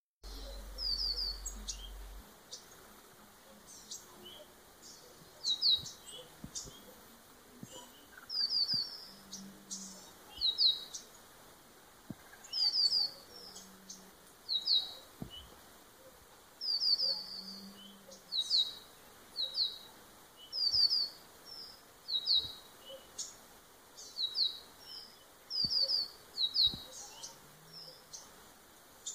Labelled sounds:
West Mexican Euphonia (Euphonia godmani)
- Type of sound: call
- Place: Álamos, Sonora, Mexico
- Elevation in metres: 550
- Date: 2015-12-21 09:30
- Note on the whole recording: 4 SCEU seen near fig tree over drainage, call a LEGO-like "dee-dee-dee" often vocalized in 3 or 2 notes